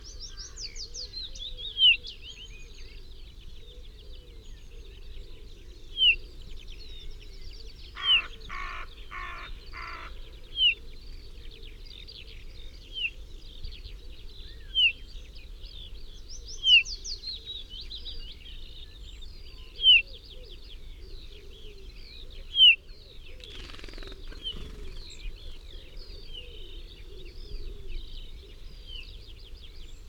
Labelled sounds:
Eurasian Bullfinch (Pyrrhula pyrrhula)
- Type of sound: call
- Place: Ryedale District (near West Lutton), North Yorkshire, England, United Kingdom
- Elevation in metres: 90
- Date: 2009-07-04